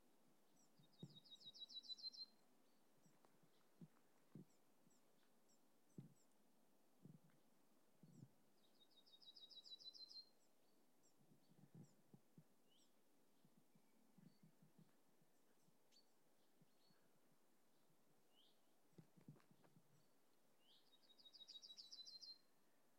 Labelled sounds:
Yellowhammer (Emberiza citrinella)
- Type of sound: song
- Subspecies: caliginosa
- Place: Eagland Hill, Fylde, Lancashire, England, United Kingdom
- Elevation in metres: 10
- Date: 2012-05-21 16:00
- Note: Recorded using a Sony PCM-M10 digital audio recorder